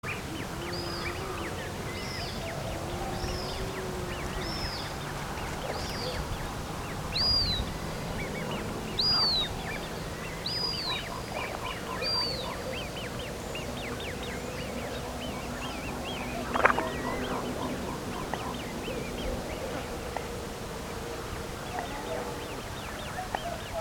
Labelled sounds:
Western Marsh Harrier (Circus aeruginosus)
- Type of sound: begging call
- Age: juvenile
- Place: Kozlovskiy rayon, Chuvashia, Russian Federation
- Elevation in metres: 50
- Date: 2015-07-19 06:00